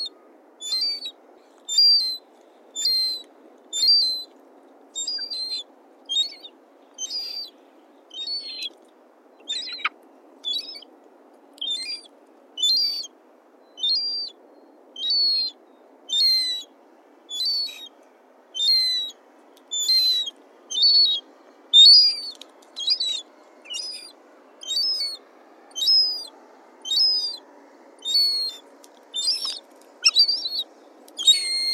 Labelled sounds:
European Herring Gull (Larus argentatus)